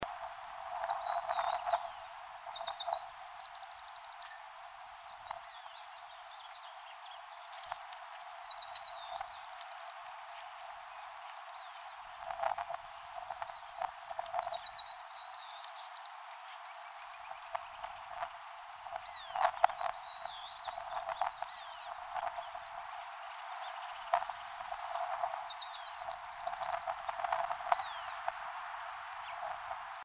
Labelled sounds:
Tropical Gnatcatcher (Polioptila plumbea)
- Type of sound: call, song
- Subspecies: atricapilla
- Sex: male
- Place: Canudos, Bahia, Brazil
- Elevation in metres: 400
- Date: 2012-11-25 07:30